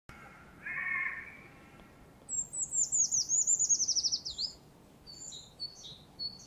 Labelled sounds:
Eurasian Treecreeper (Certhia familiaris)
- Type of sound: call, song
- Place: Dahme-Spreewald (near Heidesee), Brandenburg, Germany
- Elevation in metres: 60
- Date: 2015-01-26 09:10